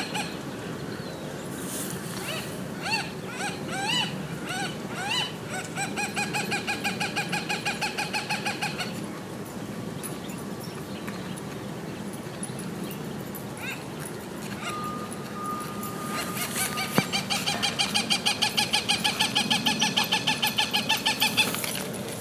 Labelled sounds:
Cooper's Hawk (Accipiter cooperii)
- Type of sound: alarm call